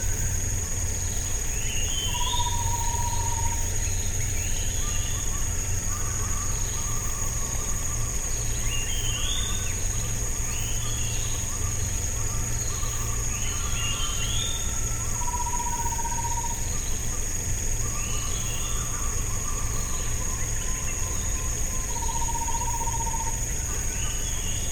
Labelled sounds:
Chestnut-winged Babbler (Cyanoderma erythropterum)
- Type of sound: song
- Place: Kuala Balai Peatswamp, Brunei
- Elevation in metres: 10
- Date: 2019-03-26 06:30